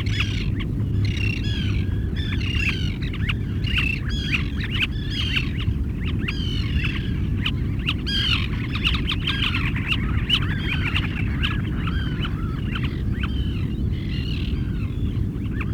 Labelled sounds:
Semipalmated Plover (Charadrius semipalmatus)
- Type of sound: call